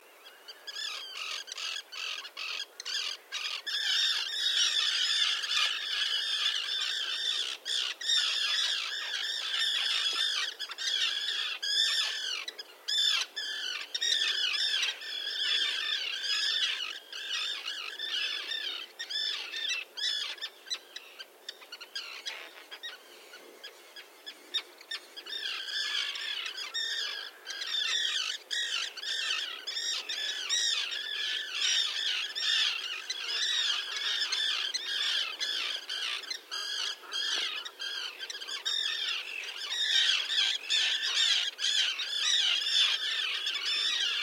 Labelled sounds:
Common Tern (Sterna hirundo)
- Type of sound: flight call
- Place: Gampelen, Erlach, Bern, Switzerland
- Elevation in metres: 420
- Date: 2017-08-01 10:00
- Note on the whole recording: various flight calls at a small colony